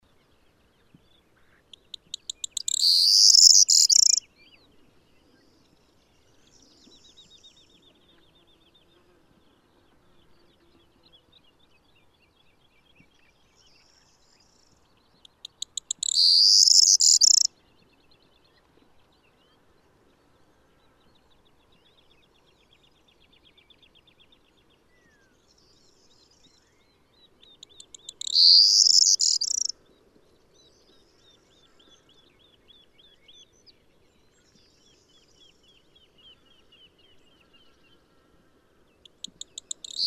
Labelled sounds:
Corn Bunting (Emberiza calandra)
- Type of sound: song
- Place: Collet blanc, Ulldemolins, Priorat, Catalunya, Spain
- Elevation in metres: 750
- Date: 2019-04-17 09:00